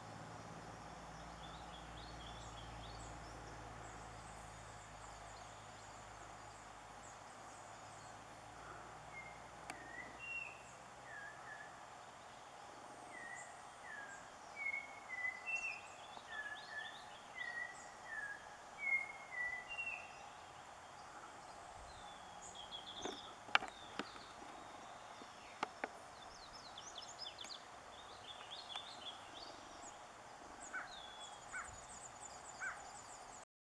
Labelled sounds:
Yellow-backed Oriole (Icterus chrysater)
- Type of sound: song